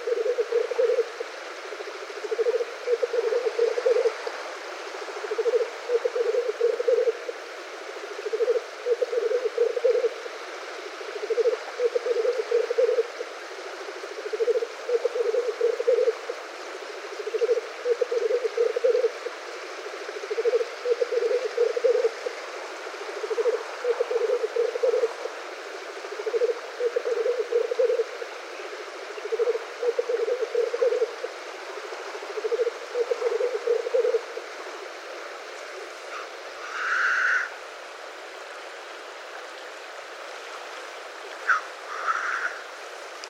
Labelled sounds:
Black Grouse (Lyrurus tetrix)
- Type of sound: song